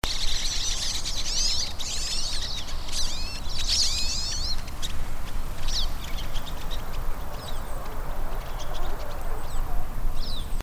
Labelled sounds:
Pine Siskin (Spinus pinus)
- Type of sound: call
- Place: Rocky Point Bird Observatory, Metchosin, Vancouver Island, BC, Canada
- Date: 2012-09-20 10:00